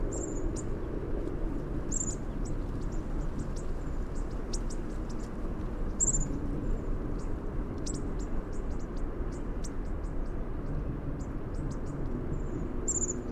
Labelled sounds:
American Bushtit (Psaltriparus minimus)
- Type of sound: call
- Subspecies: personatus
- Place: Mx, Distrito Federal, Xochimilco, Mexico
- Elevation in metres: 2200
- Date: 2015-11-14 09:30